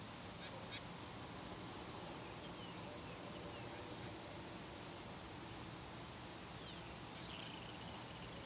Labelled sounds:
Trumpeter Finch (Bucanetes githagineus)
- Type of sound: call, flight call, nocturnal flight call
- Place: Province de Boulemane, Fès-Meknès, Morocco
- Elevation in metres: 950
- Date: 2020-05-04 04:25